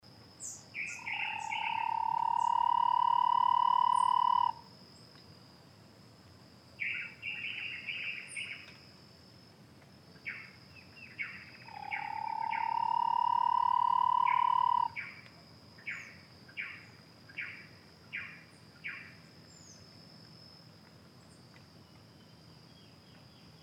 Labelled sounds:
White-breasted Tapaculo (Eleoscytalopus indigoticus)
- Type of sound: song
- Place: Jardim Melvi, Praia Grande, São Paulo, Brazil
- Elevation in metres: 10
- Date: 2016-09-10 10:00